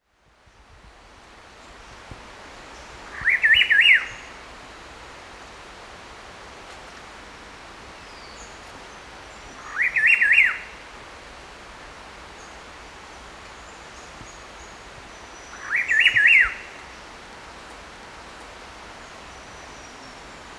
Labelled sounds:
Malayan Laughingthrush (Trochalopteron peninsulae)
- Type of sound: song
- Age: adult
- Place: Gatehouse at top of old road, Fraser's Hill, Pahang, Malaysia
- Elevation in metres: 1200
- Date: 2022-06-16 08:00